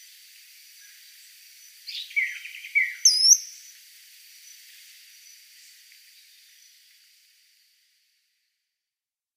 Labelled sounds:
Ochre-lored Flatbill (Tolmomyias flaviventris)
- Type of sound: call
- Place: Reserva Ecológica de Guapi Açu (REGUA), RJ, Brazil
- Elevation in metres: 30
- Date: 2015-08-27 07:30